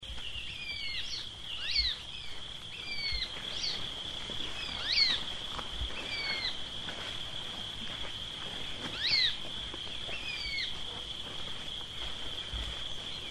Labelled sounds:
Maranon Spinetail (Synallaxis maranonica)
- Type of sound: song
- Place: Tamborapa, (nr Jean) Cajamarca, Peru
- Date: 2004-12-06 09:00